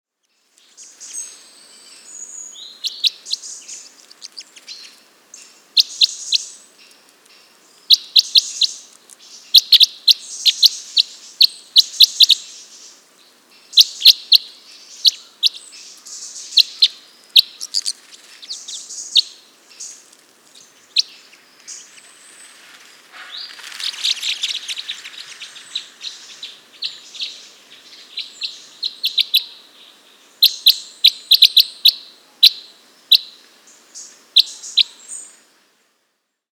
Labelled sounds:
Red Crossbill (Loxia curvirostra)
- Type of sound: call
- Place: Schiermonnikoog, Schiermonnikoog, Friesland, Netherlands
- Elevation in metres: 10
- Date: 2021-09-25 10:30